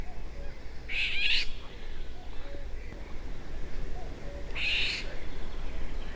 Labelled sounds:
Eurasian Golden Oriole (Oriolus oriolus)
- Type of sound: call, flight call
- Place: Hensies, Hainaut, Wallonie, Belgium
- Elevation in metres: 20
- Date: 2020-05-26 21:00